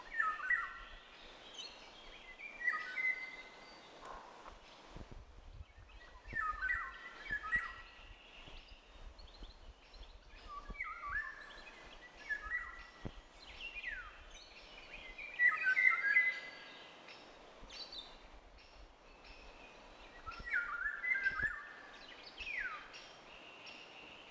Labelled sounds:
Eurasian Golden Oriole (Oriolus oriolus)
- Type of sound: song
- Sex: male
- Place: Poznań, Poznań, wielkopolskie, Poland
- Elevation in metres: 70
- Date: 2020-05-03 10:00